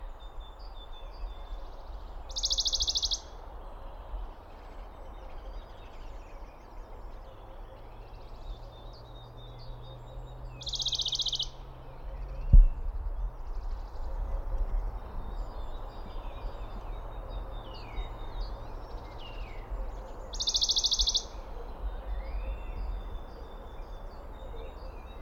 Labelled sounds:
Western Bonelli's Warbler (Phylloscopus bonelli)
- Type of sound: song
- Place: Cuenca Alta del Manzanares (near Soto del Real), Madrid, Community of Madrid, Spain
- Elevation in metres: 950
- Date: 2017-04-25 6:43